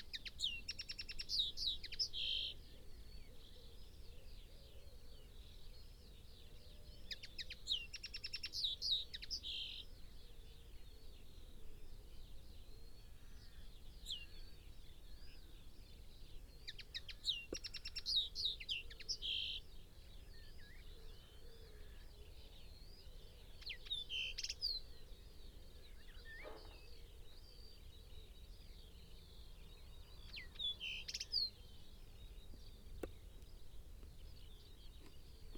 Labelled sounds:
Common Linnet (Linaria cannabina)